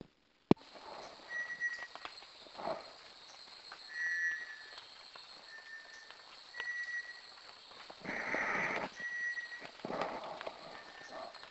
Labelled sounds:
Cinereous Tinamou (Crypturellus cinereus)
- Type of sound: song
- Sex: male
- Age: adult
- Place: Rio Tigre (near Santa Rosa), Pastaza, Pastaza, Ecuador
- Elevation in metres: 190
- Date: 2007-05-01 06:00